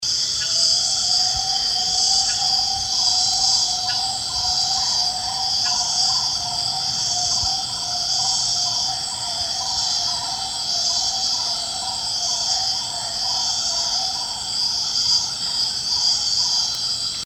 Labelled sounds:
Marbled Wood Quail (Odontophorus gujanensis)
- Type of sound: song
- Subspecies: buckleyi
- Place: Orellana: 'Maxus' road km 37 (27 km SSE Pompeya), Ecuador
- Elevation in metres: 250
- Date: 1994-07-13 19:02